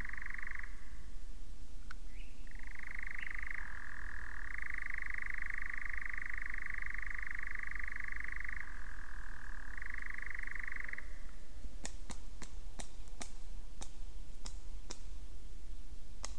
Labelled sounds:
European Nightjar (Caprimulgus europaeus)